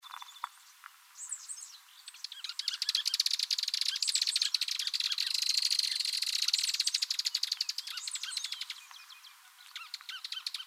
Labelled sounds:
Great Spinetail (Synallaxis hypochondriaca)
- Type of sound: song
- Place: Cajamarca, Cajamarca, Peru
- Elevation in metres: 2700
- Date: 2018-04-15 08:00